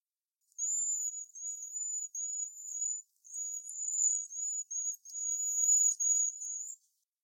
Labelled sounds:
Cedar Waxwing (Bombycilla cedrorum)
- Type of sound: call
- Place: Balcones District Park, Austin, Travis, Texas, United States
- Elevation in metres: 220
- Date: 2013-02-16 09:50
- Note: Large flock (250+) moving between two groups of trees to either side of me. High pass filter used to eliminate significant background noise. Ten cuts from a single 5 minute recording